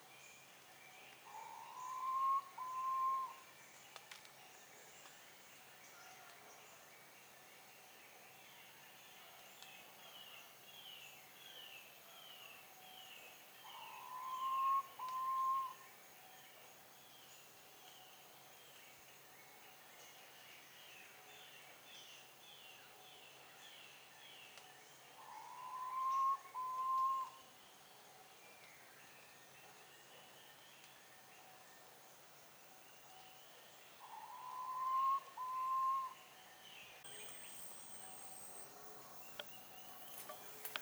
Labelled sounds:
Philippine Pitta (Erythropitta erythrogaster)
- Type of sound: song